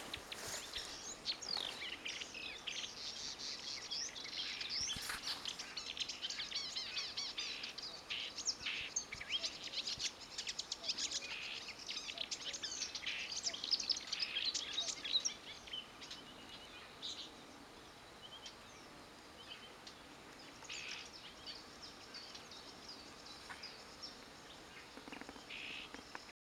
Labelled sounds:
Marsh Warbler (Acrocephalus palustris)
- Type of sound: song